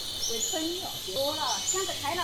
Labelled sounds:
Crimson Sunbird (Aethopyga siparaja)
- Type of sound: call
- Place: Temburong Forest, Brunei
- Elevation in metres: 50
- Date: 2019-03-28 10:00